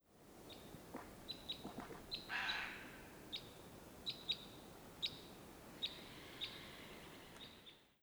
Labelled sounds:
Red Crossbill (Loxia curvirostra)
- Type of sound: flight call
- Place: Kanaküla, Saarde Parish, Pärnu maakond, Estonia
- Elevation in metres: 40
- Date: 2020-03-24 08:00
- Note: N5 fl